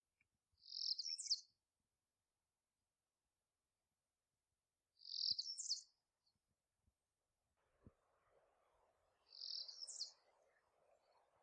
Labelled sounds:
Cinnamon-breasted Bunting (Emberiza tahapisi)
- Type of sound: call
- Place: Graaff-Reinet, Western District, Eastern Cape, South Africa
- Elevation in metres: 1100
- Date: 2015-06-17 11:00
- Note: Recorded on the Cambdeboo 4x4 trail